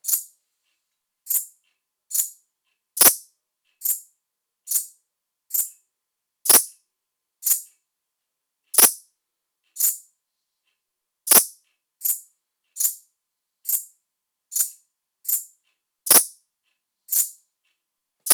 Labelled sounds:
Psorodonotus specularis
- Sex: male
- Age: adult
- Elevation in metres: 1816
- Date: 2006-08-18 09:31
- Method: studio recording
- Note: original filename: PSSP0603.wav, übersteuert; Aufnahmentfernung ca. 20 cm; Tier in Gazekäfig, von ventral; andere Männchen im Hintergrund